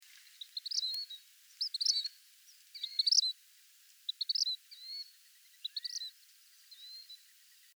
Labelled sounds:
Vermilion Flycatcher (Pyrocephalus obscurus)
- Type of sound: flight song
- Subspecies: flammeus
- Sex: male
- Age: adult
- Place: San Simon Cienega, Cochise County, Arizona, United States
- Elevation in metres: 1100
- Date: 2020-05-03 07:15
- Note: complete (short) flight song by adult male; song was not audible to my ears